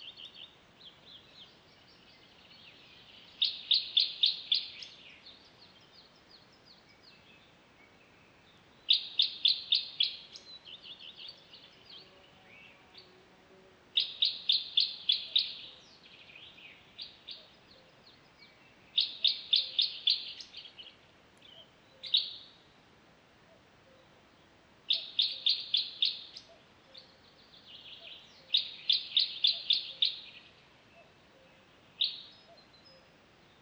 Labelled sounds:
Red Crossbill (Loxia curvirostra)